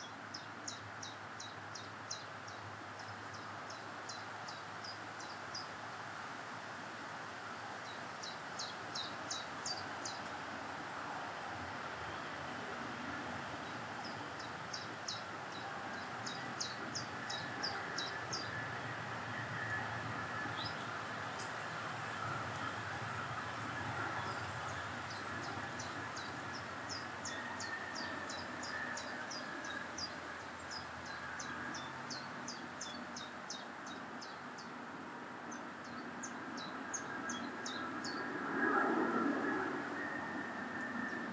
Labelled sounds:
Common Chiffchaff (Phylloscopus collybita)